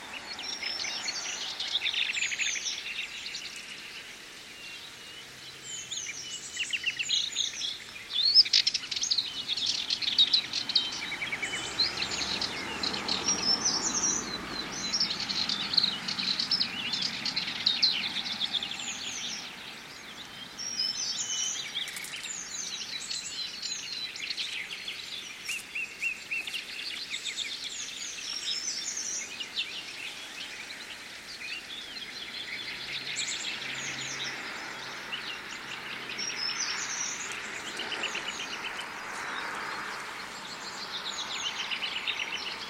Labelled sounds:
Sardinian Warbler (Curruca melanocephala)
- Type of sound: song
- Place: Forêt de Maures, Var, Provence-Alpes-Côte d'Azur, France
- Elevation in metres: 220
- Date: 2019-04-29 09:09
- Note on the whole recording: Clearly seen Sylvia melanocephala and Sylvia cantillans, but which one is singing? Maquis with scattered oak trees